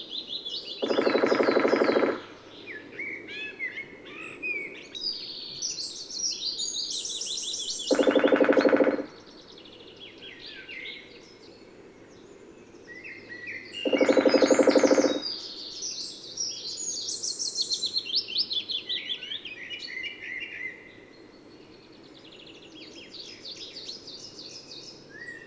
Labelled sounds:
Eurasian Three-toed Woodpecker (Picoides tridactylus)
- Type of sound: drumming